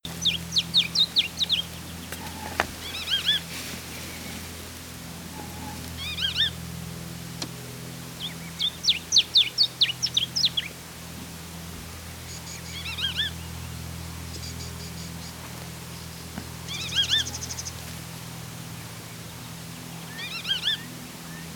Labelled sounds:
Cape Bunting (Emberiza capensis)
- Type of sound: song
- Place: Grahamstown, Western District, Eastern Cape, South Africa
- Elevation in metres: 380
- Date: 2015-06-06 08:30